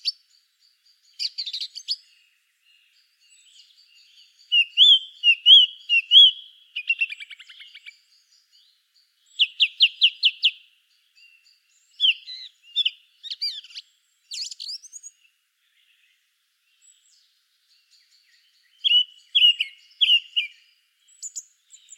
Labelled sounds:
Song Thrush (Turdus philomelos)
- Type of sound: song